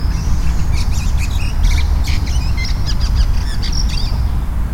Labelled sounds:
Fieldfare (Turdus pilaris)
- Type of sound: song
- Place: Dziki Park Angielski na Gocławiu (near Warszawa), Warszawa, Mazowieckie, Poland
- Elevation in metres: 80
- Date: 2021-05-16 08:30